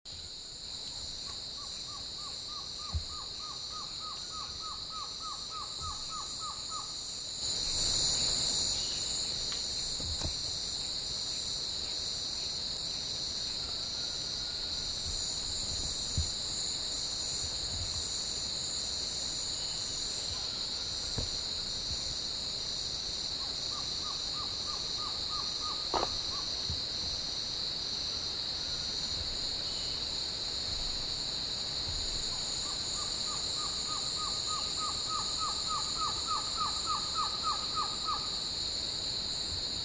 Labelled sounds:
Green-backed Trogon (Trogon viridis)